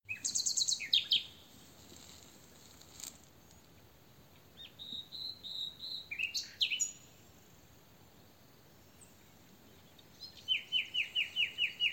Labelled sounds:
Common Nightingale (Luscinia megarhynchos)
- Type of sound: song
- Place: Cuenca Alta del Manzanares (near Soto del Real), Madrid, Comunidad de Madrid, Spain
- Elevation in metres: 1000
- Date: 2020-05-13 9:13